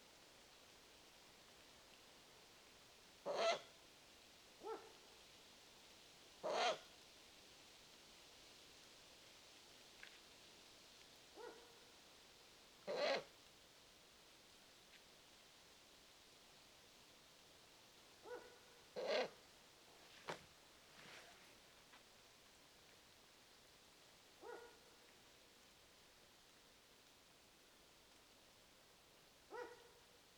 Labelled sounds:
Ural Owl (Strix uralensis)